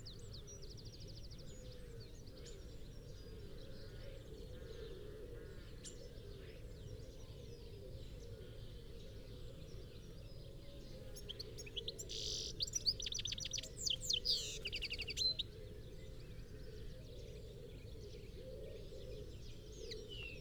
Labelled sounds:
European Goldfinch (Carduelis carduelis)
- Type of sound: song